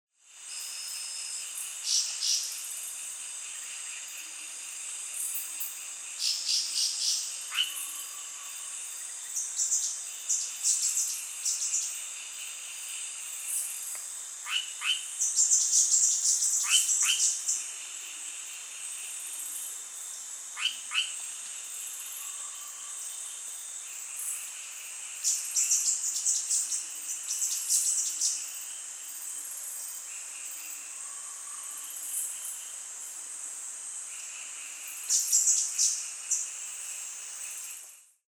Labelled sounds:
Black Berrypecker (Melanocharis nigra)
- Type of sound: call
- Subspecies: unicolor
- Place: Near Idam village, West Sepik Province, Papua New Guinea
- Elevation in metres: 110
- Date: 2017-12-05 18:15